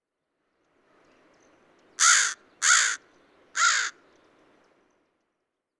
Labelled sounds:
American Crow (Corvus brachyrhynchos)
- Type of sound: call
- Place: Moraine Park, Rocky Mountain National Park, Larimer, Colorado, United States
- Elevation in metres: 2500
- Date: 2008-05-29 08:00
- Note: Solo bird calling from top of tree